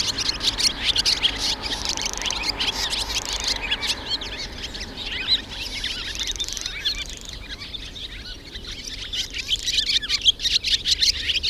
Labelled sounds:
Barn Swallow (Hirundo rustica)
- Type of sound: call, song
- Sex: female, male
- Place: Ryedale District (near Helperthorpe), North Yorkshire, England, United Kingdom
- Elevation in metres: 80
- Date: 2011-08-10 07:56
- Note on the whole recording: Swallow flock calls ... not filtered ... parabolic reflector